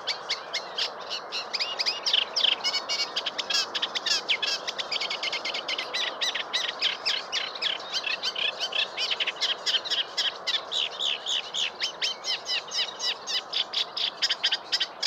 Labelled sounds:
Eurasian Reed Warbler (Acrocephalus scirpaceus)
- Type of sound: song